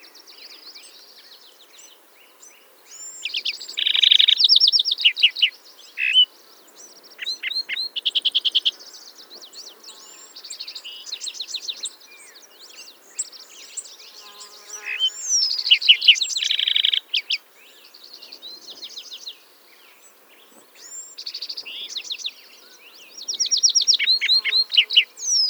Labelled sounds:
Lark Sparrow (Chondestes grammacus)
- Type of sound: song